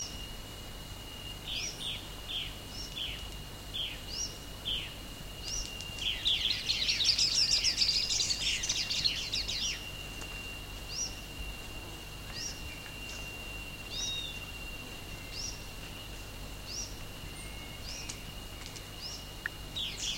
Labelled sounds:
Three-striped Flycatcher (Conopias trivirgatus)
- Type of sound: call, song
- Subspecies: berlepschi
- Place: Rio Ipiri-Santa Elena confluence (Altamachi), Cochabamba Department, Bolivia
- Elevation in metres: 690
- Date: 2004-09-25 12:53
- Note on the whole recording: Four birds in upper canopy of semi-humid foothill forest. Response to playback of XC124038